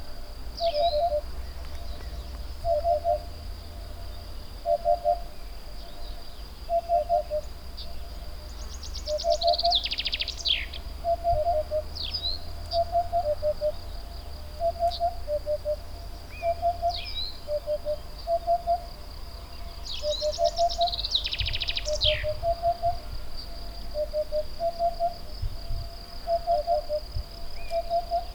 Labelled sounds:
Eurasian Hoopoe (Upupa epops)
- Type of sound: song